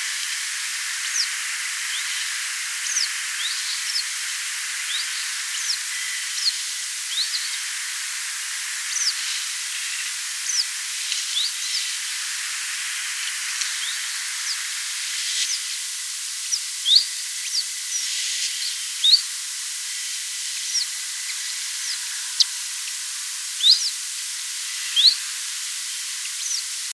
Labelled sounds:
Western Yellow Wagtail (Motacilla flava)
- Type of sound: flight call